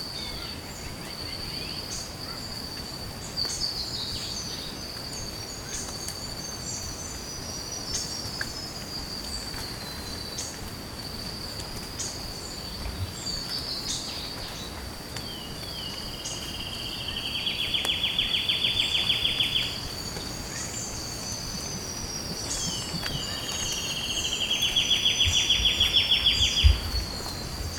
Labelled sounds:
Riverbank Warbler (Myiothlypis rivularis)
- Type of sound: song